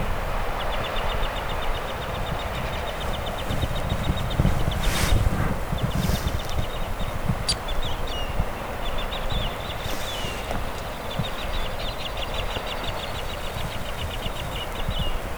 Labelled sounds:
White-chinned Petrel (Procellaria aequinoctialis)
- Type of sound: call, nocturnal flight call, song
- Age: adult
- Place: Sourcil Noir, France
- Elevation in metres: 60
- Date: 2022-12-12 10:00